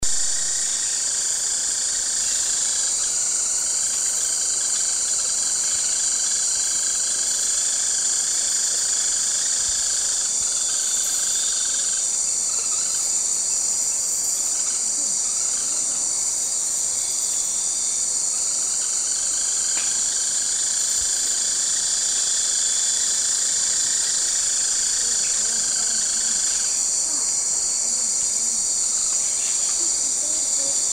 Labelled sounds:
Plain-brown Woodcreeper (Dendrocincla fuliginosa)
- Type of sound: song
- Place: Musacarucha, Loreto, Peru
- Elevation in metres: 150
- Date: 2013-06-05 17:30